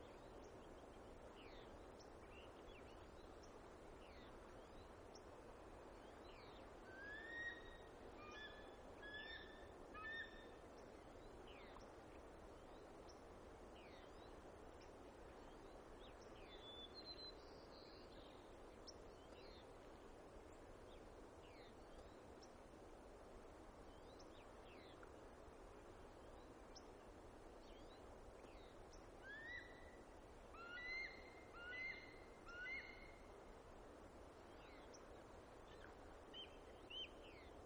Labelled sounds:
Bald Eagle (Haliaeetus leucocephalus)
- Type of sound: call
- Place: Walker Lake Swan Island, Alaska, United States
- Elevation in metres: 218
- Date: 2014-06-16